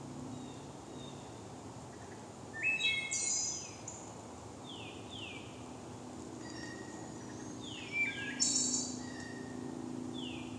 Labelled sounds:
Wood Thrush (Hylocichla mustelina)
- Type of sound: song